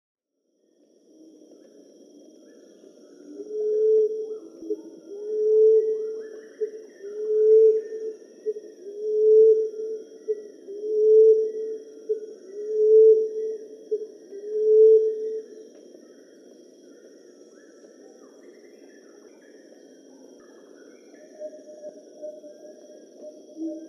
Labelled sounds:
Common Emerald Dove (Chalcophaps indica)
- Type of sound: song
- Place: Yong trail. Taman Negara, Pahang, Malaysia
- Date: 2014-05-31 09:00